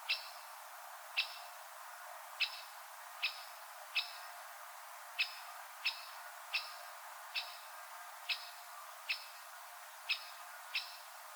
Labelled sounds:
Great Spotted Woodpecker (Dendrocopos major)
- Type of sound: call